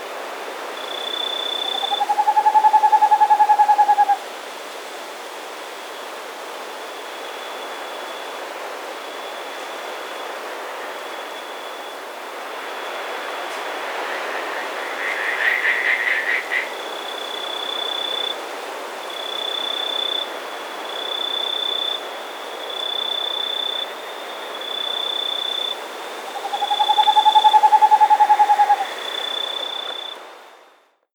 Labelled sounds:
Santa Marta Screech Owl (Megascops gilesi)
- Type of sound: song
- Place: El Dorado Lodge, Santa Marta, Magdalena, Colombia
- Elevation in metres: 1900
- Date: 2020-01-17 04:30